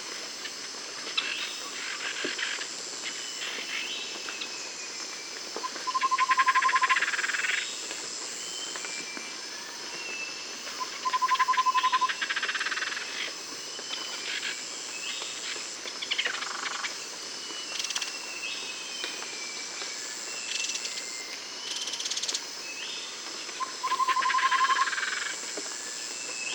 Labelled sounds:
Grey-hooded Babbler (Cyanoderma bicolor)